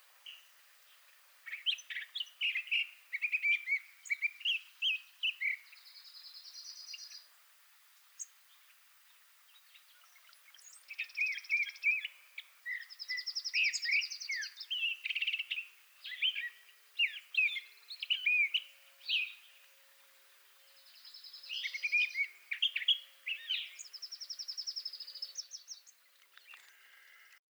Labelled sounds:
Crissal Thrasher (Toxostoma crissale)
- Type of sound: song